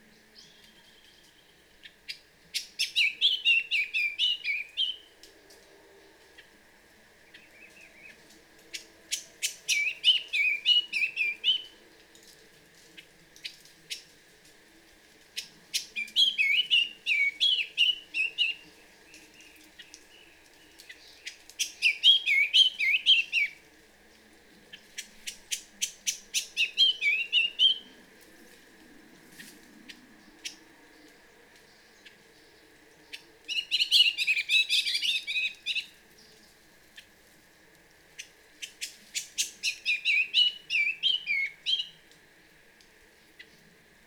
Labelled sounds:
Red-crowned Ant Tanager (Habia rubica)